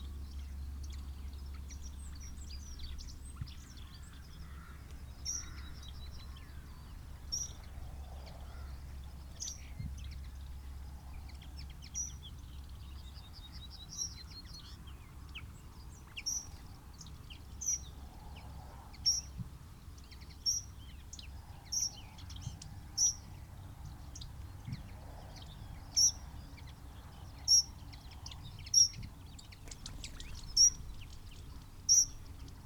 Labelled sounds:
Dunnock (Prunella modularis)
- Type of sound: call